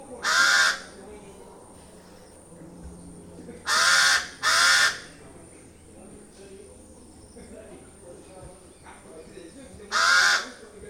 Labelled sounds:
Pied Crow (Corvus albus)
- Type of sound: call
- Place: Kakum NP, Ghana
- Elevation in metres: 140
- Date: 2001-01-16 09:30
- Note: No modification. Near the entrance of Kakum NP